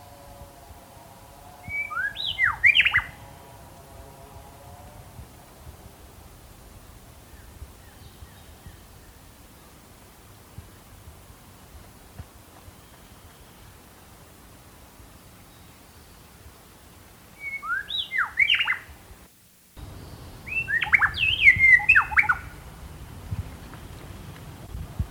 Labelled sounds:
Whiskered Wren (Pheugopedius mystacalis)
- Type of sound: song